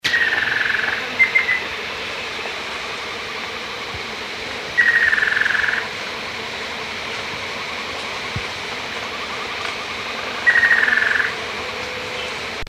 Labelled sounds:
Black-and-white Antbird (Myrmochanes hemileucus)
- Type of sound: call
- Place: Orellana: river island at Añangu, Ecuador
- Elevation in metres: 220
- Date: 1996-01-30